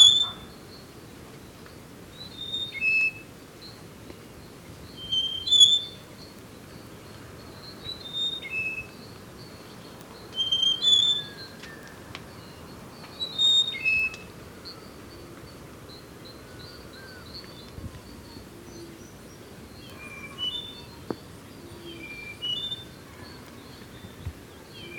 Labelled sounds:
Slaty-backed Nightingale-Thrush (Catharus fuscater)
- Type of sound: song